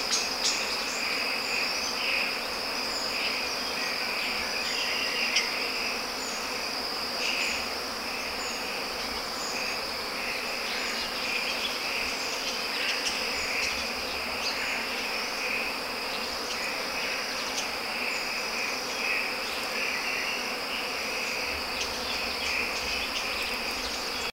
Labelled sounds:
Bannerman's Weaver (Ploceus bannermani)
- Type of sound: call